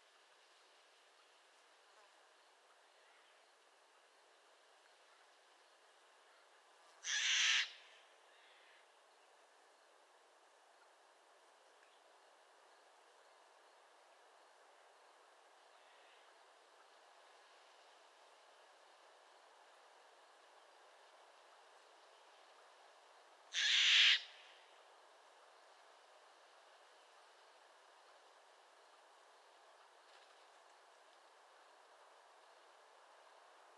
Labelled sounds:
Steller's Jay (Cyanocitta stelleri)
- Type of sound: call